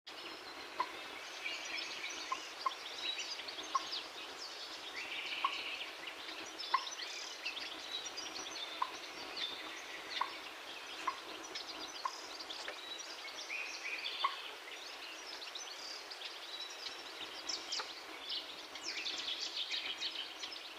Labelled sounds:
Common Moorhen (Gallinula chloropus)
- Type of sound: call
- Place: charca de las doblas, sanlúcar la mayor, sevilla, andalucía, Spain
- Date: 2015-05-29